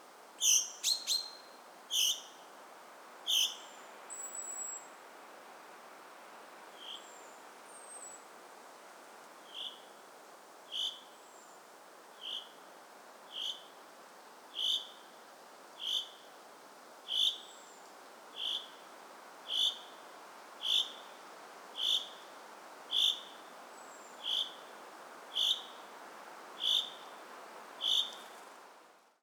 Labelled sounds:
Common Chaffinch (Fringilla coelebs)